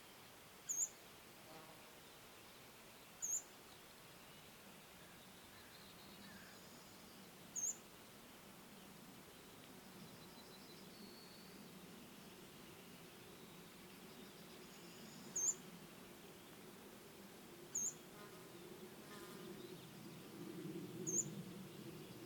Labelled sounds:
Eurasian Hoopoe (Upupa epops)
- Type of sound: begging call
- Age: juvenile
- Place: Gmina Kościan (near Łagiewniki), Kościan County, Greater Poland Voivodeship, Poland
- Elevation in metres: 70
- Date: 2022-06-12 12:08
- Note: Tree line and shrubs along a bypath in a meadows complex in a small river valley. Family (6 birds together, probably 2 adults). The same birds as on XC818846. No edit